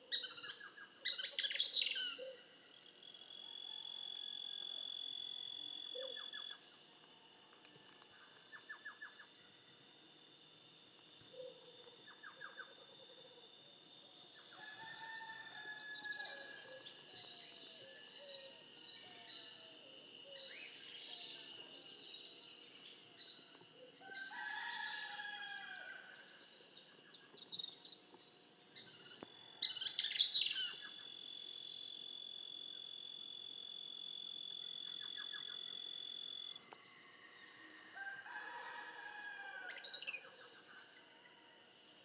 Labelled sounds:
Thick-billed Kingbird (Tyrannus crassirostris)
- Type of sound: dawn song